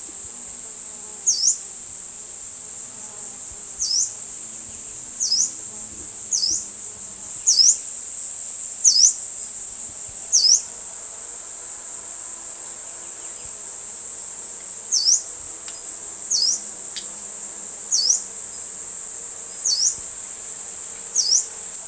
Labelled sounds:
Yellow-browed Warbler (Phylloscopus inornatus)
- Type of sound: call
- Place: Don Kaeo, Mae Rim District, Chiang Mai, Thailand
- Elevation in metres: 1600
- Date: 1986-01-30 11:30
- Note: One in upper storey of low evergreen forest along summit road at 1550m